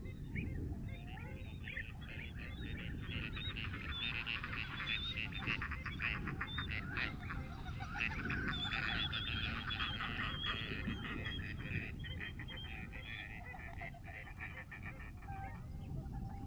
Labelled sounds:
Gadwall (Mareca strepera)
- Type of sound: flight call
- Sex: female, male
- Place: Oldzeyte, O'lziit, Ovorkhangai, Mongolia
- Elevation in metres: 1700
- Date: 2023-05-28 21:31